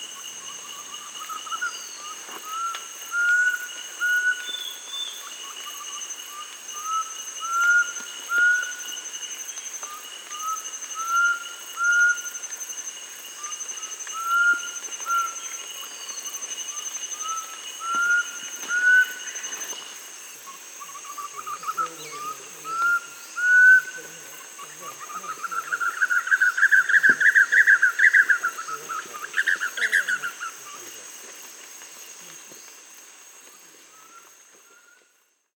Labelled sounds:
Black Cuckoo (Cuculus clamosus)
- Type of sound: song